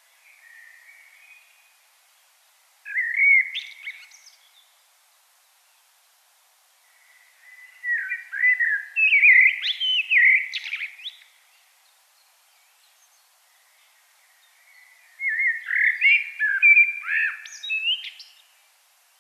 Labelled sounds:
Common Blackbird (Turdus merula)
- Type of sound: song